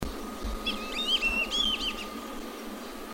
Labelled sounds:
Black-bellied Whistling Duck (Dendrocygna autumnalis)
- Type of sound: song
- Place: Porto Ferreira, São Paulo, Brazil
- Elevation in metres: 600
- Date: 2010-11-08 17:00
- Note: FNJV 30253